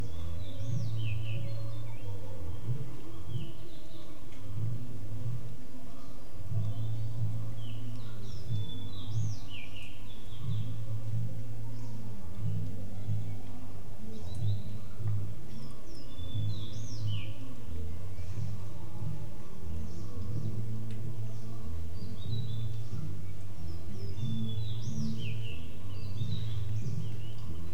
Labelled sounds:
White-bellied Blue Robin (Sholicola albiventris)
- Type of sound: song
- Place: Kodaikanal, Dindigul, Tamil Nadu, India
- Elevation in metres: 2100
- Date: 2019-03-21 07:50